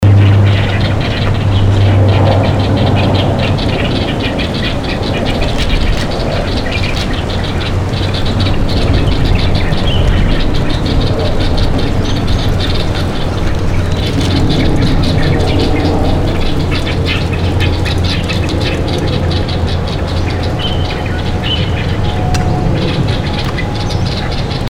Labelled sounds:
Light-vented Bulbul (Pycnonotus sinensis)
- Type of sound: call
- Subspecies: formosae
- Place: National Taiwan Normal University Branch, Taipei, Taiwan
- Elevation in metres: 10
- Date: 2008-03-06 15:59
- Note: typical call, not like XC62809